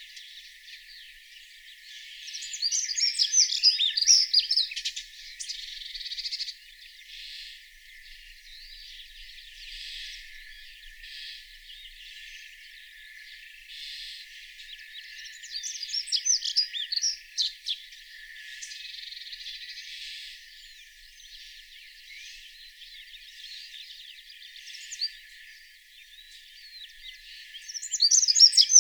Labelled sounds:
Dunnock (Prunella modularis)
- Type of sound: song